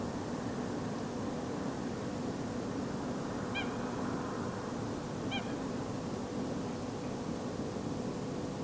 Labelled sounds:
Eurasian Coot (Fulica atra)
- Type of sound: nocturnal flight call
- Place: Moeskroen, Henegouwen, Waals Gewest, Belgium
- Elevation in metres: 30
- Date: 2020-05-13 02:45